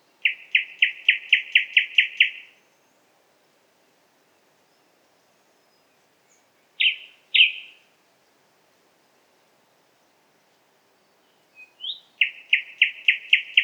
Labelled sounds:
Thrush Nightingale (Luscinia luscinia)
- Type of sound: song